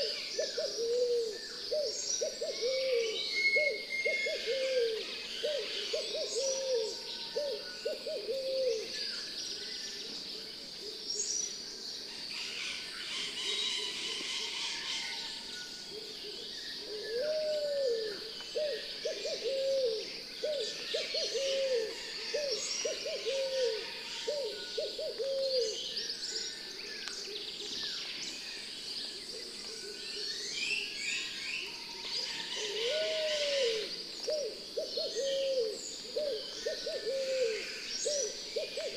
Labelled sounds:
Red-billed Pigeon (Patagioenas flavirostris)
- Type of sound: song